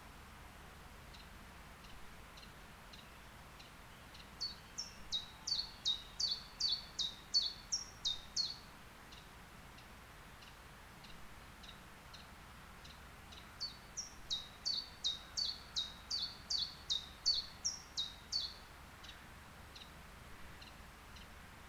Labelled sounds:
Common Chiffchaff (Phylloscopus collybita)